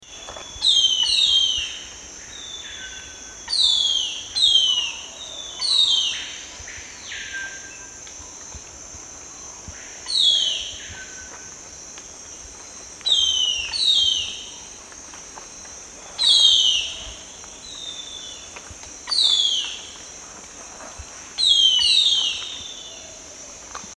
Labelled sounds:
Black-faced Hawk (Leucopternis melanops)
- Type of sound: call
- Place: 5km north of Pres. Figueiredo, AM, Brazil
- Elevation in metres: 90
- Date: 2018-10-07 07:00